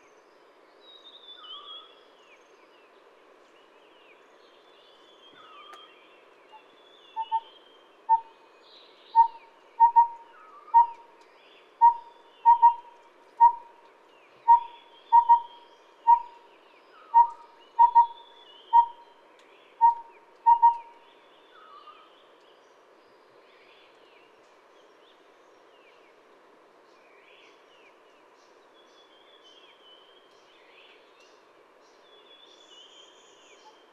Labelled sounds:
Collared Owlet (Taenioptynx brodiei)
- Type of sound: song